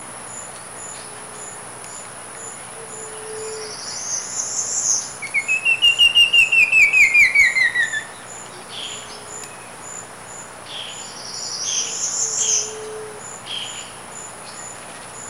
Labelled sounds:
Ivory-billed Woodcreeper (Xiphorhynchus flavigaster)
- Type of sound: song
- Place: Rancho Cielito, Tamaulipas 100 -, Mexico
- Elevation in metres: 1000
- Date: 2000-06-02 17:00